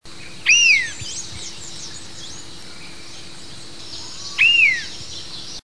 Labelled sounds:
Large Elaenia (Elaenia spectabilis)
- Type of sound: song
- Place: Araçoiaba, Araçoiaba, Pernambuco, Brazil
- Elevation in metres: 170
- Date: 2009-09-20 05:00